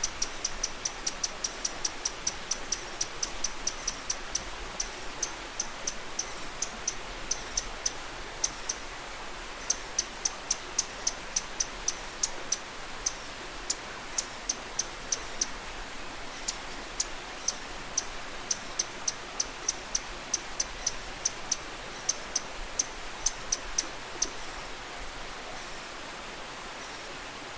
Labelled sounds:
Violet-capped Woodnymph (Thalurania glaucopis)
- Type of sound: call